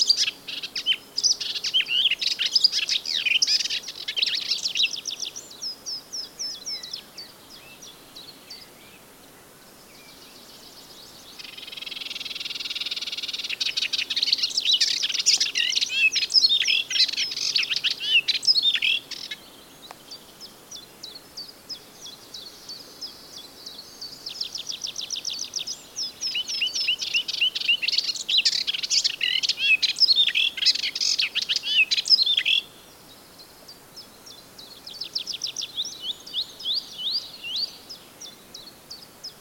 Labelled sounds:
Melodious Warbler (Hippolais polyglotta)
- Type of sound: song